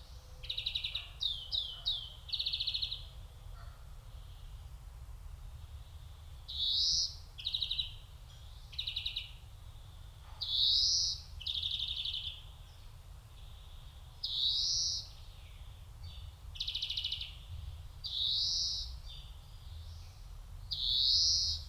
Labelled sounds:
European Greenfinch (Chloris chloris)
- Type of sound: song